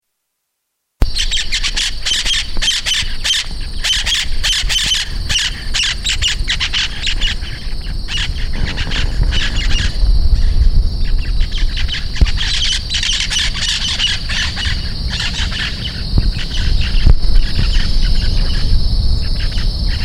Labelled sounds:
Scaly-headed Parrot (Pionus maximiliani)
- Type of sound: flight call
- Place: São José dos Campos, São Paulo, Brazil
- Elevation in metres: 550
- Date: 2009-04-09 07:00